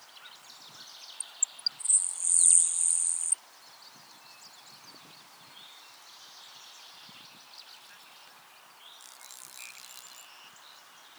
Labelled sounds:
Grasshopper Sparrow (Ammodramus savannarum)
- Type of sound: song